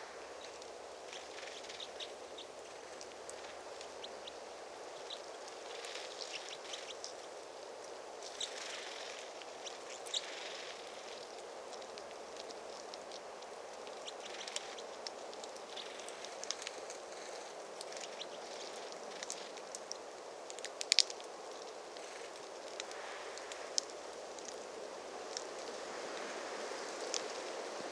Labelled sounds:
Red Crossbill (Loxia curvirostra)